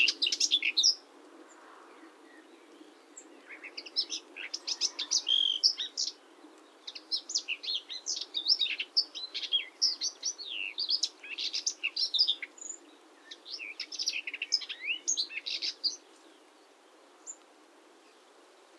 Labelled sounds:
Common Whitethroat (Curruca communis)
- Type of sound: song